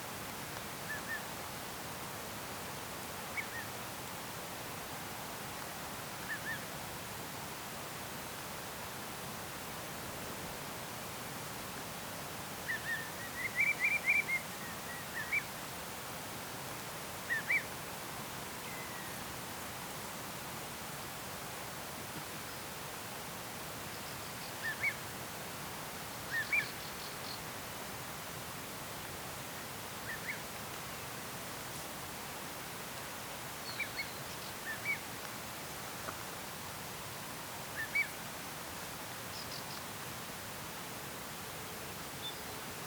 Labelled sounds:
Common Redshank (Tringa totanus)
- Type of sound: call